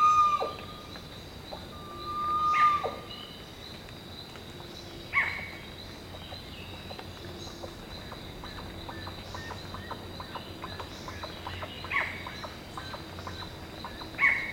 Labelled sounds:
Cauca Guan (Penelope perspicax)